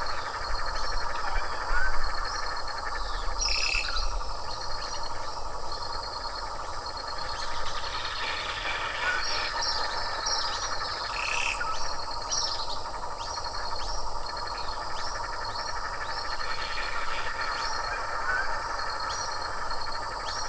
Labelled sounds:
Greater Ani (Crotophaga major)
- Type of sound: call